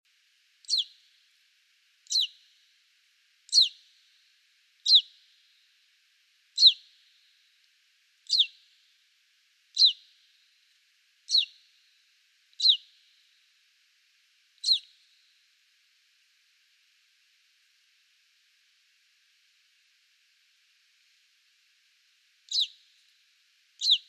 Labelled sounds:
Painted Whitestart (Myioborus pictus)
- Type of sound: call
- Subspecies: pictus
- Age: adult
- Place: Cave Creek Canyon, Main Fork, Chiricahua Mountains, Cochise County, Arizona, United States
- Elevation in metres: 1500
- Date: 2019-12-13 10:24
- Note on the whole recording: calling while foraging in the canopy of a 10 m oak tree; scarce wintering individual; Sunny Flat CG